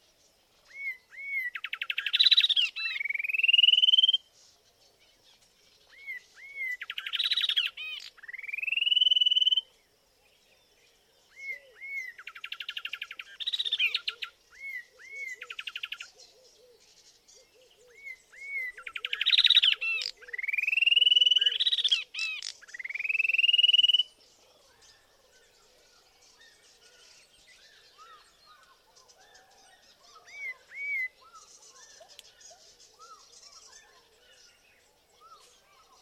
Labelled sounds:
Grey-capped Warbler (Eminia lepida)
- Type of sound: song